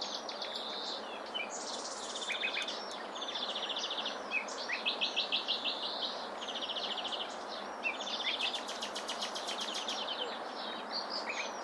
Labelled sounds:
Common Nightingale (Luscinia megarhynchos)